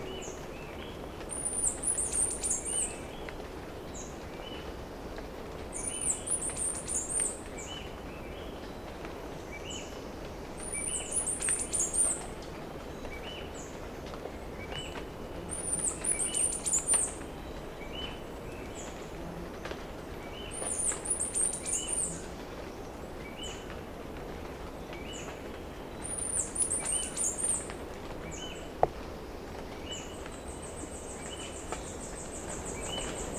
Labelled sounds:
Chestnut-capped Brushfinch (Arremon brunneinucha)